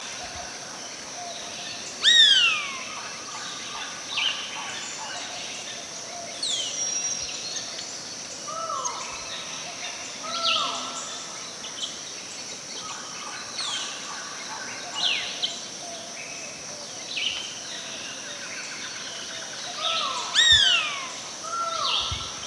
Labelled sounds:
Crane Hawk (Geranospiza caerulescens)
- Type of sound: call
- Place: Singayta, San Blas, Nayarit, Mexico
- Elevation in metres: 50
- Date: 2002-03-31 09:00
- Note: ID certainty 100%. (Archiv. tape 144 side B track 39 seq. A)